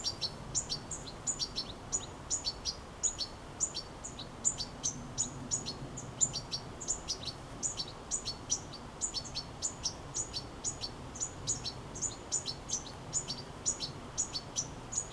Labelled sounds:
European Goldfinch (Carduelis carduelis)